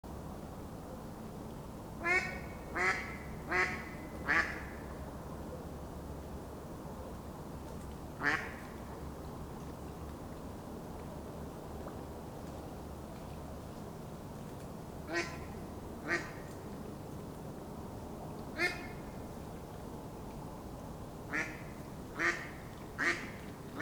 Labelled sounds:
Mallard (Anas platyrhynchos)
- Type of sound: call
- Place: Cheboksary, gorod Cheboksary, Chuvash Republic, Russian Federation
- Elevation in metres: 160
- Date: 2019-09-03 04:00